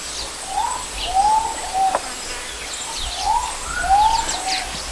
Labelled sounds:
Timor Cuckoo-Dove (Macropygia magna)
- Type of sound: song
- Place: Wetar Island, Indonesia
- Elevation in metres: 190
- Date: 2014-10-11 09:00
- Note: Quite different in plumage and vocalizations from populations on Tanahjampea and Tanimbar